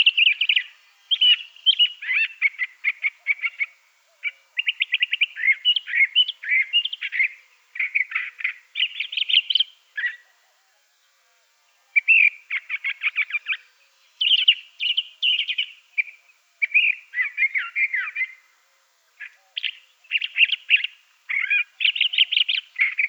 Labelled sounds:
Crissal Thrasher (Toxostoma crissale)
- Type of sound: song